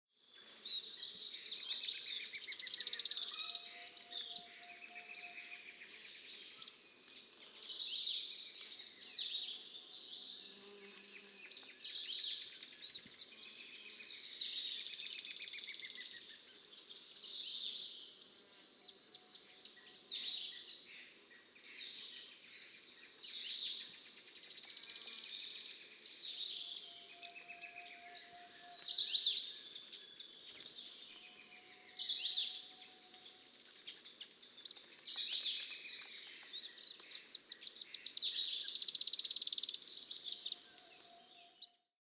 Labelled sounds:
Ash-winged Antwren (Euchrepomis spodioptila)
- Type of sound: song
- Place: Mozeskreek area, W Suriname, Suriname
- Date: 2013-03-14